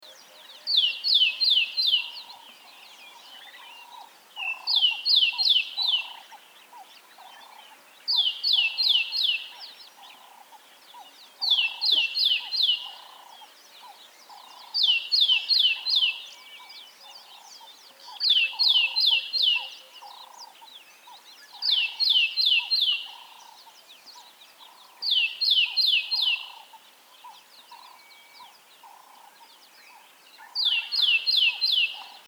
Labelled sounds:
White-browed Scrub Robin (Cercotrichas leucophrys)
- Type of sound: song
- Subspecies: leucophrys
- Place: Mkhuze Game Reserve, Kwazulu-Natal, South Africa
- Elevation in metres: 120
- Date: 2019-11-05 14:58